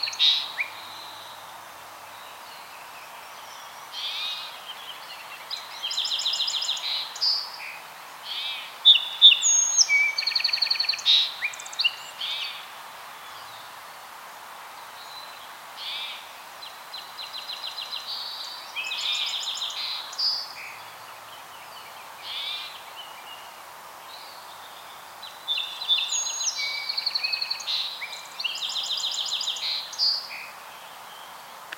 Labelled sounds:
Song Sparrow (Melospiza melodia)
- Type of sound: song